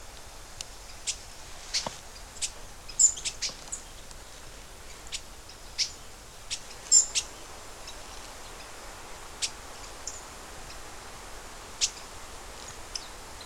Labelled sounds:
Striolated Tit-Spinetail (Leptasthenura striolata)
- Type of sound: call, song
- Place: Aparados da Serra, Rio Grande do Sul, Brazil
- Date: 2005-08-06 07:00
- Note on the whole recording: ID certainty 100%. (Archiv. tape 381 side A track 23 seq. A)